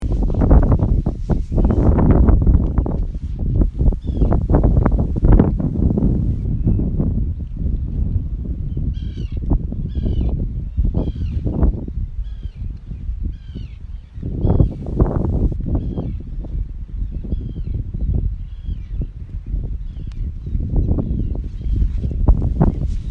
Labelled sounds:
Common Tern (Sterna hirundo)
- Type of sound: call
- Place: 条子泥, China
- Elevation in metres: 0
- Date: 2019-04-21 11:00